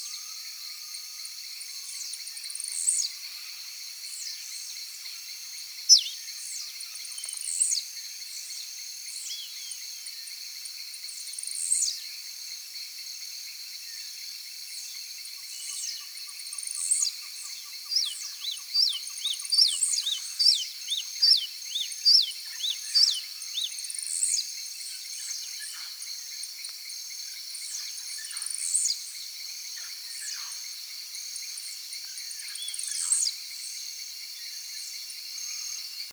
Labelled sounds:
Blue-black Grassquit (Volatinia jacarina)